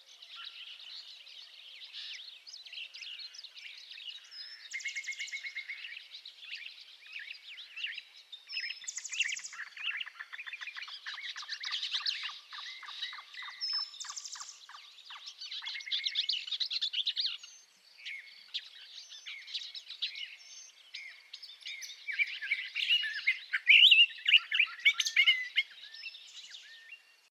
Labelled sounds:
Curve-billed Thrasher (Toxostoma curvirostre)
- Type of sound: song